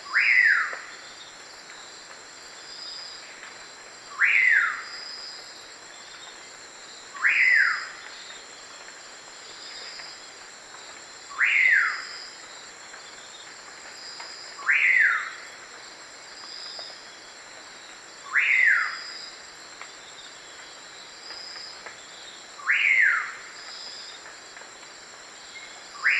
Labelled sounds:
Pauraque (Nyctidromus albicollis)
- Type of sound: song